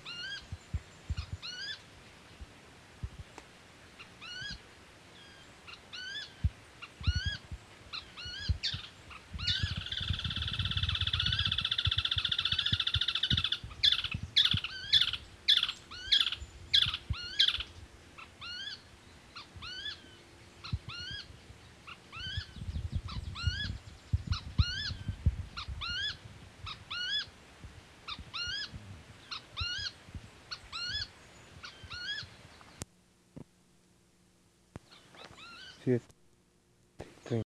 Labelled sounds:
Rufous Spinetail (Synallaxis unirufa)
- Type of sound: song